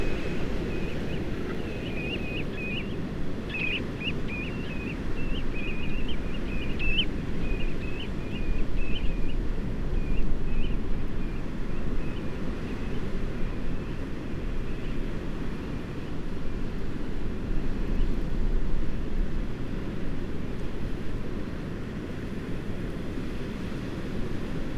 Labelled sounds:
Common Ringed Plover (Charadrius hiaticula)
- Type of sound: call, flight call
- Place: Amble, Northumberland, England, United Kingdom
- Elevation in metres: 0
- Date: 2017-09-24 16:56
- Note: Ringed plover ... not filtered ... parabolic ... six birds in flight